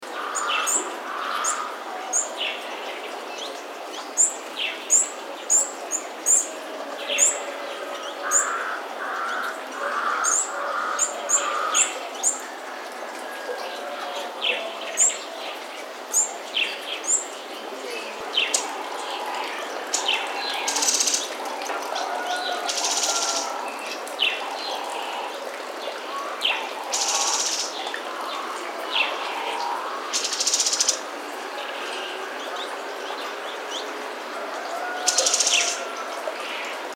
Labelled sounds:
Blue Waxbill (Uraeginthus angolensis)
- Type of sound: call
- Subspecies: niassensis
- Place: Lilongwe, Central Region, Area 3, Malawi
- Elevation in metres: 1100
- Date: 2015-11-25 05:47
- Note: Single note calls and trills